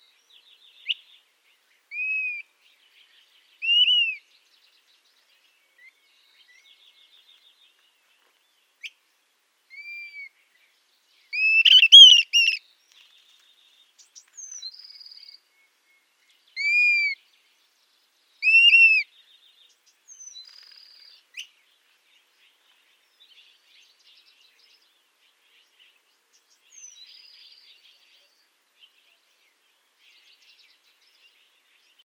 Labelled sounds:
Dusky-capped Flycatcher (Myiarchus tuberculifer)
- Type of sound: dawn song